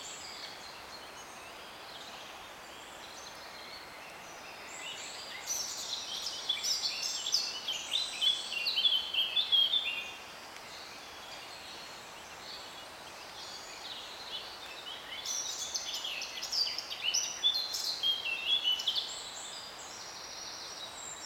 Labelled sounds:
Eurasian Blackcap (Sylvia atricapilla)
- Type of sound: song